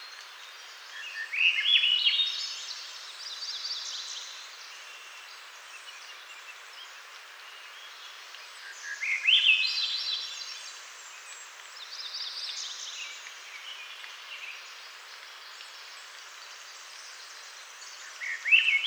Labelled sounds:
Swainson's Thrush (Catharus ustulatus)
- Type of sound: song